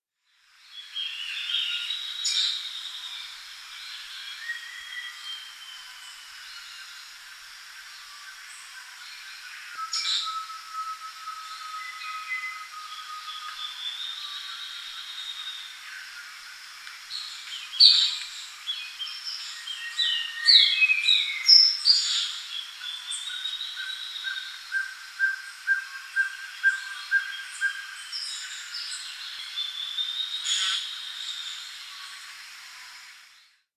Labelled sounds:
Red-headed Manakin (Ceratopipra rubrocapilla)
- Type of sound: song
- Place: Pantiacolla Lodge, Madre de Dios, Peru
- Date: 2009-07-29 07:30
- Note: ID certainty 100%. (Archiv. tape 546 side A track 66 seq. A)